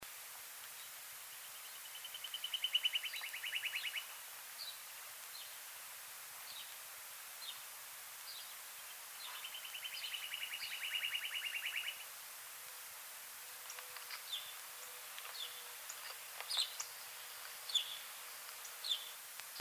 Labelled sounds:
Northern Cardinal (Cardinalis cardinalis)
- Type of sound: call, song
- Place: Stuart, Martin County, FL, United States
- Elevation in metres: 1
- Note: Song of male followed by calls (of another bird?)